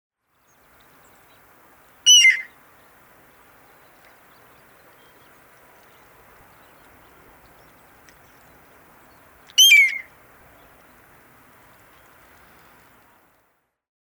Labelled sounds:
Hudsonian Whimbrel (Numenius hudsonicus)
- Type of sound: call
- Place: Tijuana Slough NWR, trail from south end of 5th street, Imperial Beach, California, United States
- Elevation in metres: 0
- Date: 2021-03-21 07:32
- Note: unusual call